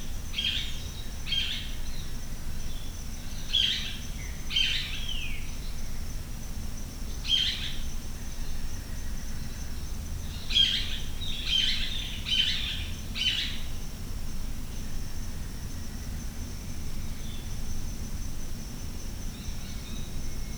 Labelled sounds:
Boat-billed Flycatcher (Megarynchus pitangua)